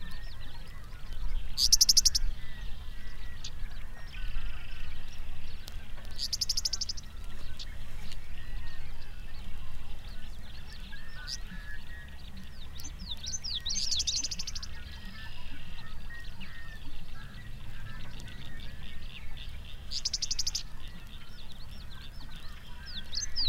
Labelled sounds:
Eastern Meadowlark (Sturnella magna)
- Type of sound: call